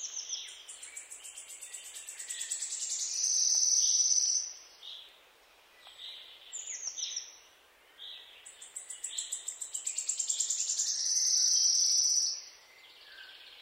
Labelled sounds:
Wood Warbler (Phylloscopus sibilatrix)
- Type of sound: song